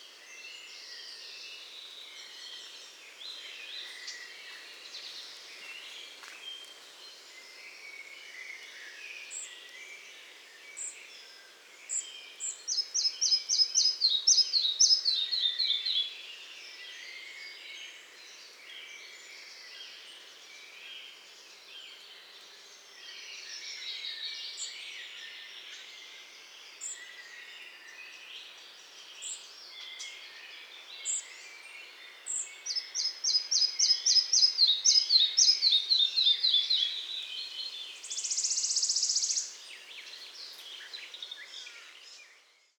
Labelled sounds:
Red-breasted Flycatcher (Ficedula parva)
- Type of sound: song